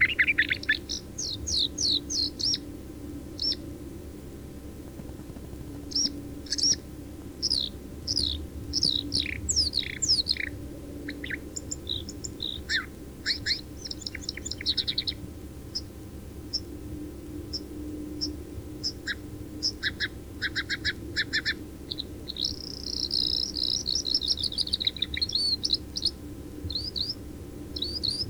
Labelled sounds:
Marsh Warbler (Acrocephalus palustris)